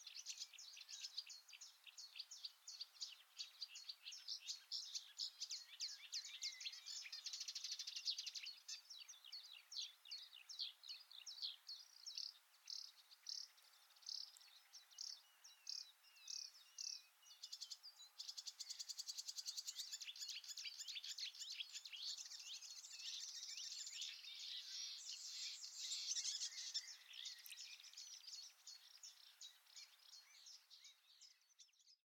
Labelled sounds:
Marsh Warbler (Acrocephalus palustris)
- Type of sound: song